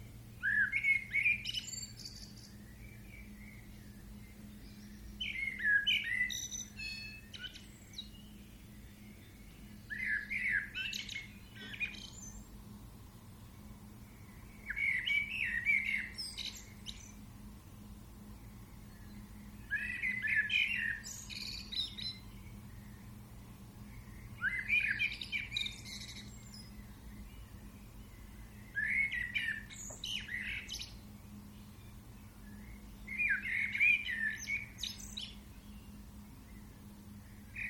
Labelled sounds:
Common Blackbird (Turdus merula)
- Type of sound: song